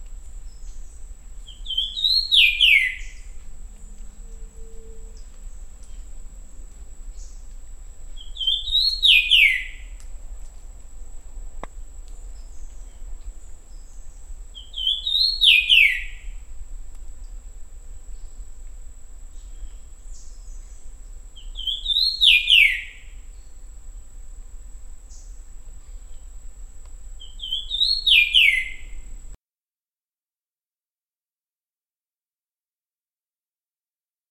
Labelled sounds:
Sumichrast's Wren (Hylorchilus sumichrasti)
- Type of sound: song